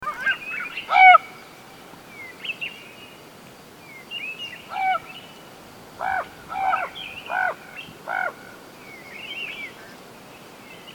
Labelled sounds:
White-necked Raven (Corvus albicollis)
- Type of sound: call
- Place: Ngorongoro Conservation Area, crater rim: Simba campsite A, Tanzania
- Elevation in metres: 2300
- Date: 2017-11-04 14:40
- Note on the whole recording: [Two cuts combined]